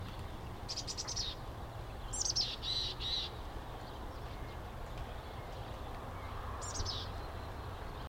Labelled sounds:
Mountain Chickadee (Poecile gambeli)
- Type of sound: call
- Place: Cut Bank, Glacier County, Montana, United States
- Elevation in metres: 1100
- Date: 2015-10-31 10:25